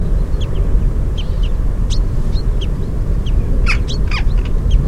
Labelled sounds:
Red Crossbill (Loxia curvirostra)
- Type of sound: call, flight call
- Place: Vuurtoren (near De Cocksdorp), Texel, Noord-Holland, Netherlands
- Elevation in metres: 10
- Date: 2018-10-14 08:00